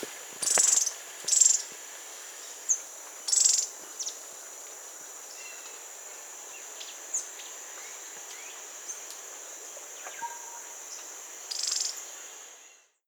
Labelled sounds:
Foothill Stipplethroat (Epinecrophylla spodionota)
- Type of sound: call
- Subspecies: spodionota
- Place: Reserva Natural La Isla Escondida, Orito, Putumayo, Colombia
- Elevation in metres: 850
- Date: 2018-12-29 09:00